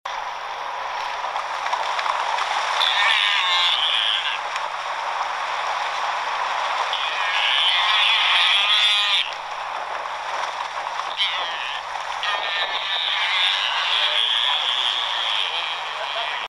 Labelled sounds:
Salvin's Albatross (Thalassarche salvini)
- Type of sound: big flock feeding alongside boat
- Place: Bounty Island, offshore, New Zealand
- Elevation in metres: 0
- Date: 2000-12-03 11:00